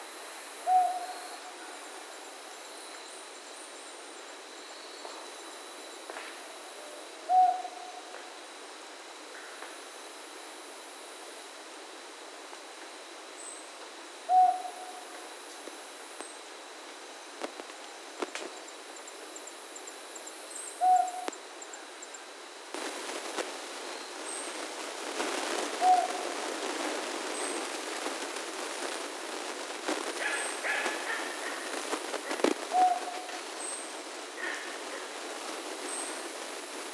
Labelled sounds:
Pemba Scops Owl (Otus pembaensis)
- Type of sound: song
- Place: Pemba North, Ngezi Forest edge, Tanzania
- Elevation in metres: 35
- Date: 2021-01-17 05:36